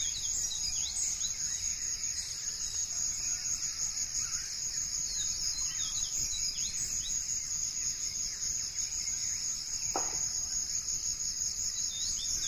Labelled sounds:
Black-crowned White-eye (Zosterops atrifrons)
- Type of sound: dawn song